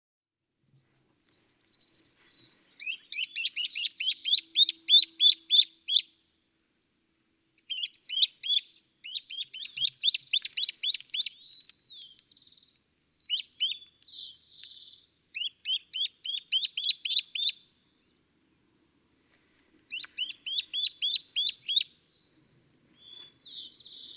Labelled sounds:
Rock Earthcreeper (Ochetorhynchus andaecola)
- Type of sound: song
- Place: Cuesta de Obispo road, Salta, Argentina
- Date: 2013-10-15 07:00